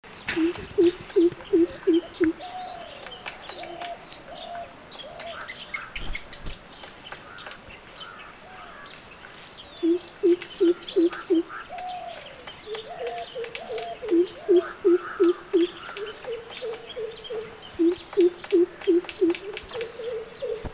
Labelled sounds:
Greater Coucal (Centropus sinensis)
- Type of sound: duet, song
- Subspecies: parroti
- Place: Sasan, Junagadh, Gujarat, India
- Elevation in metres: 140
- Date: 2012-02-13 17:00